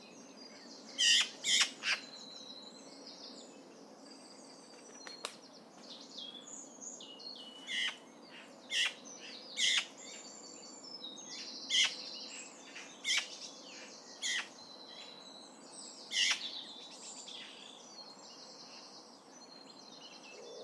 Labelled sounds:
Eurasian Magpie (Pica pica)
- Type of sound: call
- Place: Basildon District (near Billericay), Essex, England, United Kingdom
- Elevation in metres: 70
- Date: 2016-06-11 06:00
- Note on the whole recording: At least two birds calling